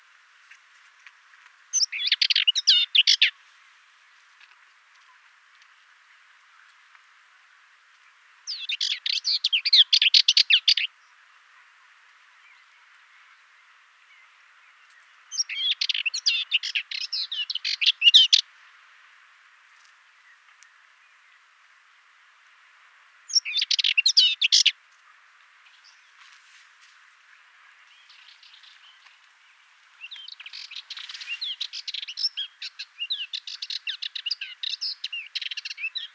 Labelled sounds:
Sardinian Warbler (Curruca melanocephala)
- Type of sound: song
- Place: Isola del Giglio, Castello, Grosseto, Italy
- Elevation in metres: 50
- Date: 2012-05-15 16:30